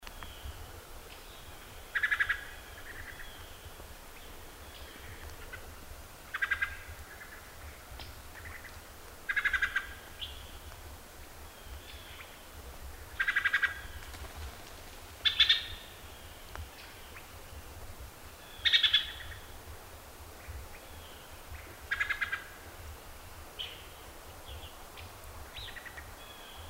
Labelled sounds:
Wood Thrush (Hylocichla mustelina)
- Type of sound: call
- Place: Foothills Parkway, Walland, Tennessee, United States
- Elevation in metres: 1000
- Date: 2011-10-02
- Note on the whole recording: Several thrushes in this cut all picking berries off of dogwood trees while it was still dim dawn light